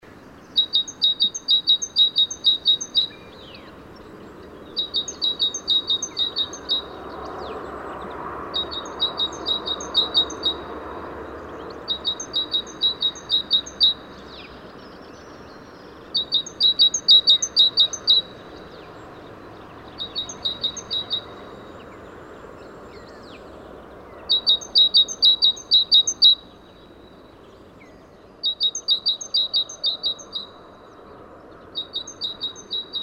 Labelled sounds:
Great Tit (Parus major)
- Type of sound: song
- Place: Esparreguera, Baix Llobregat, Catalunya, Spain
- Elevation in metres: 240
- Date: 2020-02-16 10:00